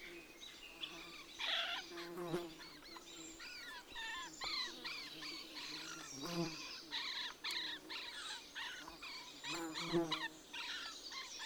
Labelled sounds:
Black-billed Magpie (Pica hudsonia)
- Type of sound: call